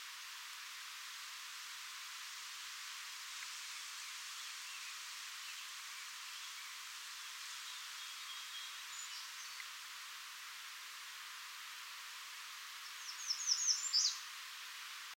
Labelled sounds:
American Redstart (Setophaga ruticilla)
- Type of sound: song